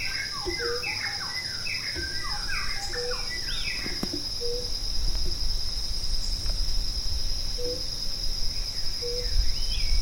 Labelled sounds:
Black-bellied Wren (Pheugopedius fasciatoventris)
- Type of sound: song